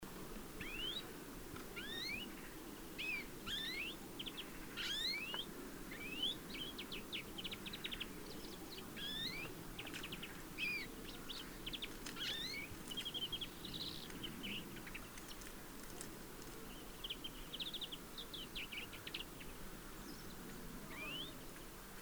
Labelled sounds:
European Greenfinch (Chloris chloris)
- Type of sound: call
- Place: Middle Vistula, Łomianki, Warsaw, Poland
- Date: 2010-01-31 14:30
- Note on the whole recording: Alarm call by siting bird on flying goshawk ca. 150m distance Flock about 60 birds barely reacted